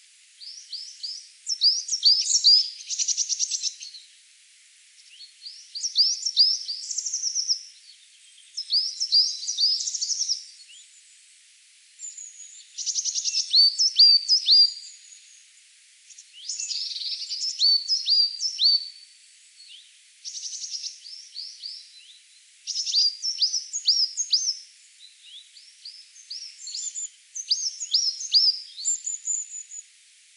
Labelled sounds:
Coal Tit (Periparus ater)
- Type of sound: song